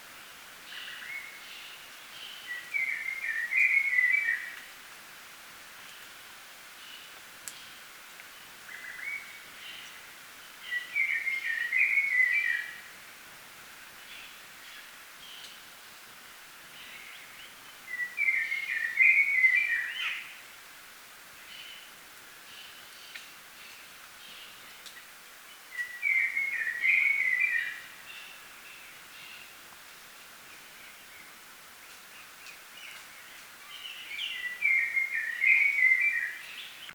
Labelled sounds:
Dapple-throat (Arcanator orostruthus)
- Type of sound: song
- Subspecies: sanjei
- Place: Uswun Unga Scarp Fores Nat Forest Reserve, above Uluti, Udzungwa Mts., Tanzania
- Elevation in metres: 1600
- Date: 2017-10-04 08:04